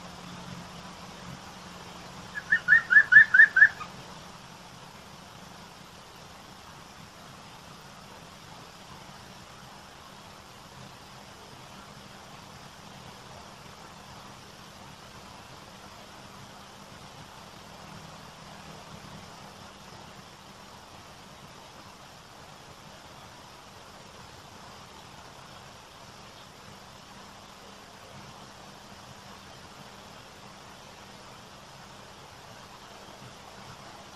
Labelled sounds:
European Green Woodpecker (Picus viridis)
- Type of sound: call